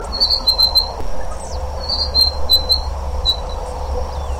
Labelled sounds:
Dwarf Tinamou (Taoniscus nanus)
- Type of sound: alarm call
- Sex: female
- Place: Cristalina, Goiás, Brazil
- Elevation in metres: 1200
- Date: 2013-08-12 18:00
- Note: Fêmea preparando para pouso dentro de uma moita de capim-meloso num dia fechado e frio